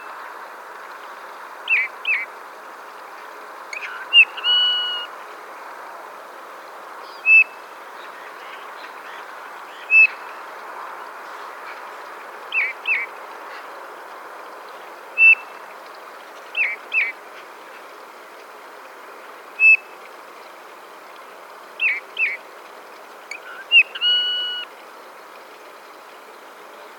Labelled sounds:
Eurasian Bullfinch (Pyrrhula pyrrhula)